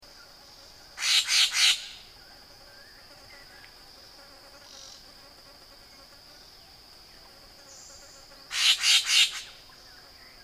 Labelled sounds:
Racket-tailed Treepie (Crypsirina temia)
- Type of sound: call
- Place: Sorng Rokavorn Community Forest, Oddar Meanchey Province, Cambodia
- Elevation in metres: 60
- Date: 2010-11-27 10:40